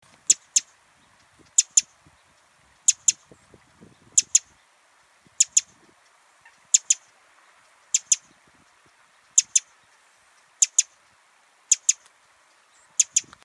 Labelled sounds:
Pacific Wren (Troglodytes pacificus)
- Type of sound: call
- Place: New Mexico (near Carlsbad), Eddy County, New Mexico, United States
- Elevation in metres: 1000
- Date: 2017-02-03 09:30